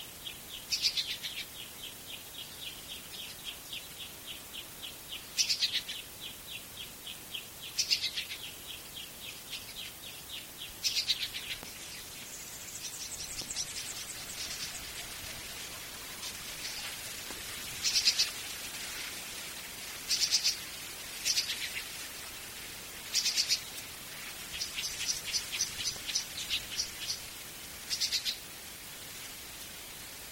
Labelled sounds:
Grey-breasted Spiderhunter (Arachnothera modesta)